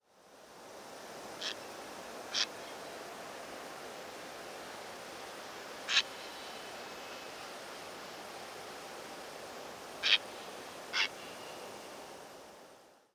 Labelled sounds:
Purple Heron (Ardea purpurea)
- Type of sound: nocturnal flight call
- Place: Tarnos, Landes, Nouvelle-Aquitaine, France
- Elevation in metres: 40
- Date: 2020-08-24 00:07
- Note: Filters used : high pass filter : 1500 kHz - 12 dB, amplify : 10dB, fade in, fade out